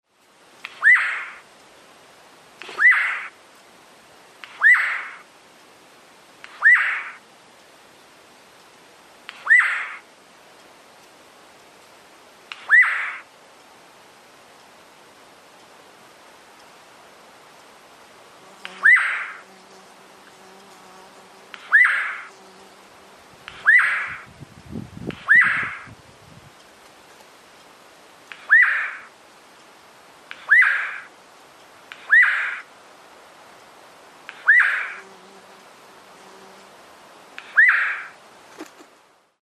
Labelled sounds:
Turquoise Jay (Cyanolyca turcosa)
- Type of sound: song
- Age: adult
- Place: Belén, Nabón, Azuay, Ecuador
- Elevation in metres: 2900
- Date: 2019-11-02 07:45